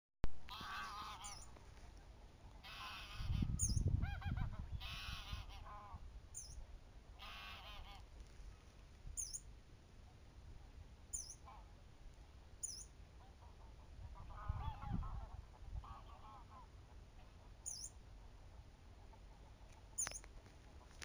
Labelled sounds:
Yellow-browed Warbler (Phylloscopus inornatus)
- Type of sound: call
- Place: Katwijk aan Zee, Katwijk, Zuid-Holland, Netherlands
- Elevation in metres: 10
- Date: 2018-10-06 12:30